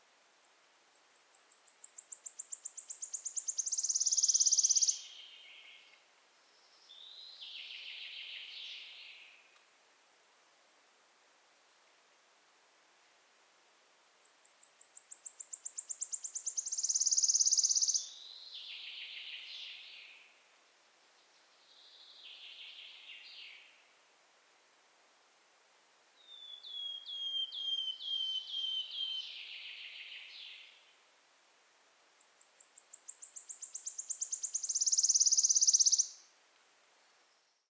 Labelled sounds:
Wood Warbler (Phylloscopus sibilatrix)
- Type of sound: song